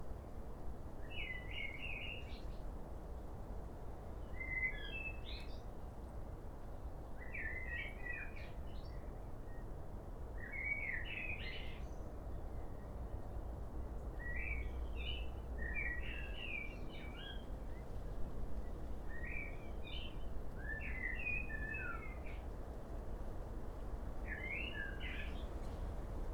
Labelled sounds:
Common Blackbird (Turdus merula)
- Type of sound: dawn song
- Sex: male
- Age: adult
- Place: Great Britain (near Huddersfield), West Yorkshire, England, United Kingdom
- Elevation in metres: 150
- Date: 2021-03-12 05:00